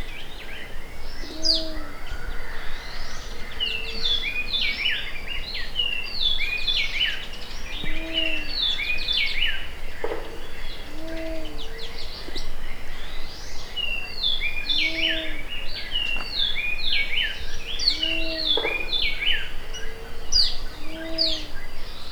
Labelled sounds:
Grey-headed Dove (Leptotila plumbeiceps)
- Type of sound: song